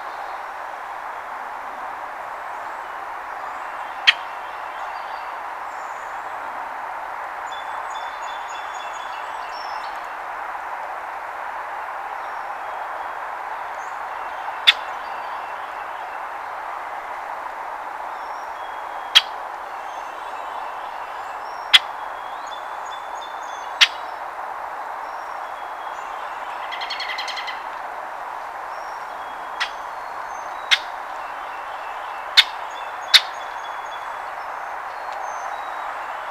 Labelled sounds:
Rusty Blackbird (Euphagus carolinus)
- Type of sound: call